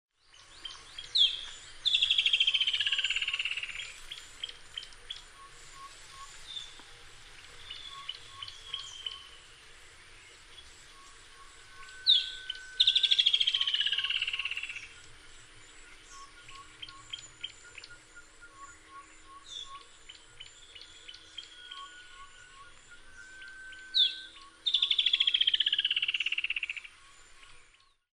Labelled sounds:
Woodland Kingfisher (Halcyon senegalensis)
- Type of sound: song
- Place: Atewa Farmbush, Sagyimase, Ghana
- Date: 2022-03-12 10:00